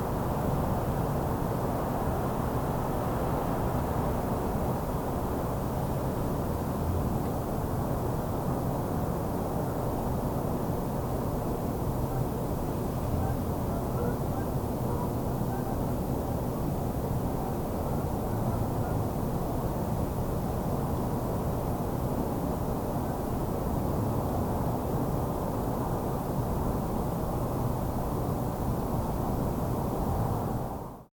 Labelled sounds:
Canada Goose (Branta canadensis)